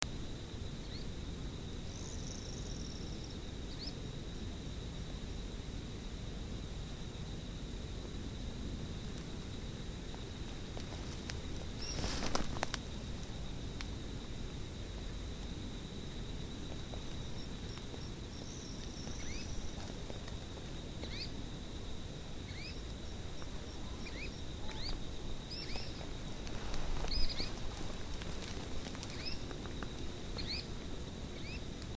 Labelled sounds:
Cliff Flycatcher (Hirundinea ferruginea)
- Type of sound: call
- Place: La Luchata, above Galan, Serrania de los Yariguies, Santander, Colombia
- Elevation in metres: 2000